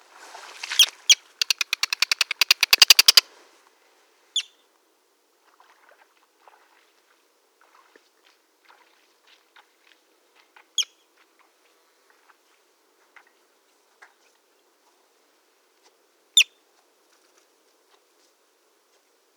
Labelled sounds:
Arctic Tern (Sterna paradisaea)
- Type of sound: call
- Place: Allaikhovsky District, Sakha Republic, Russian Federation
- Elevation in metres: 10
- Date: 2017-07-08 16:00